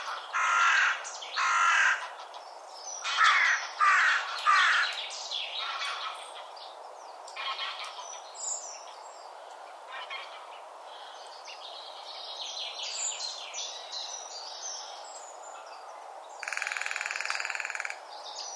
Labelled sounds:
Carrion Crow (Corvus corone)